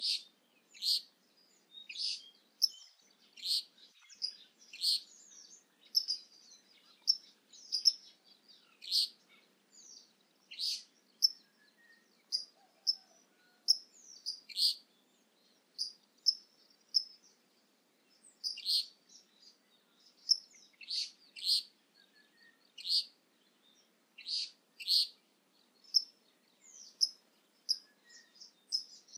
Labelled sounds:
Corn Bunting (Emberiza calandra)
- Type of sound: call
- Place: Oder-Spree (near Storkow (Mark)), Brandenburg, Germany
- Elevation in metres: 40
- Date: 2020-07-11 05:19